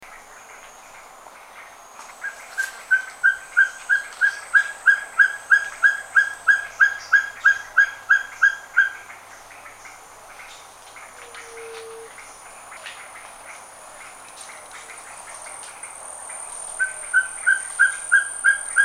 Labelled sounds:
Ferruginous Pygmy Owl (Glaucidium brasilianum)
- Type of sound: song
- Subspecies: intermedium
- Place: Rio La Tovara, Matanchén, San Blas, Nayarit, Mexico
- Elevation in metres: 10
- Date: 2015-04-08 16:40
- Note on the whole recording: Probably same bird as XC352122, XC352123